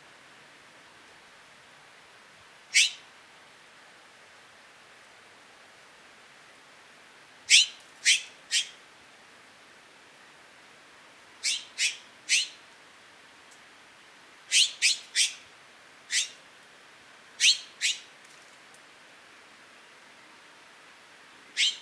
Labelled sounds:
Mexican Jay (Aphelocoma wollweberi)
- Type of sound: call